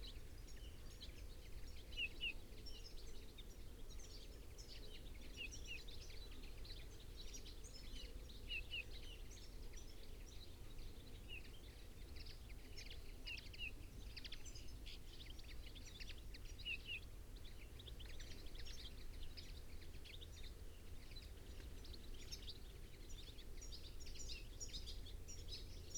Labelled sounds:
Eurasian Bullfinch (Pyrrhula pyrrhula)
- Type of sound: call